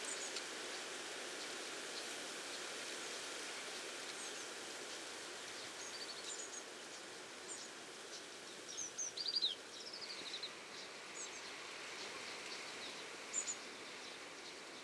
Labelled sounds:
Azure Tit (Cyanistes cyanus)